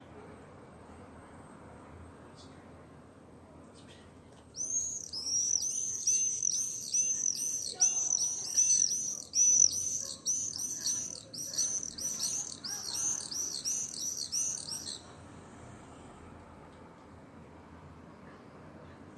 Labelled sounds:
Common Swift (Apus apus)
- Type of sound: duet
- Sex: female, male
- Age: adult
- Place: Observatoriegatan (near Stockholm), Stockholm Municipality, Stockholms län, Sweden
- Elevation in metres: 40
- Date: 2021-06-24 20:40
- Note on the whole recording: I think it is the pair,possibly only one adult(?),calling from the nest,just under a terrace in a house in the center of Stockholm